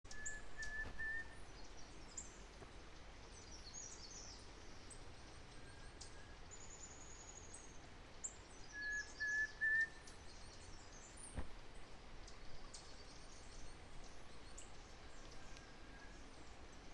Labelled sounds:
Rufous-faced Antpitta (Grallaria erythrotis)
- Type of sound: song
- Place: Bosque Siberia, Santa Cruz, Bolivia
- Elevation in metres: 2600
- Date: 2016-09-09 14:30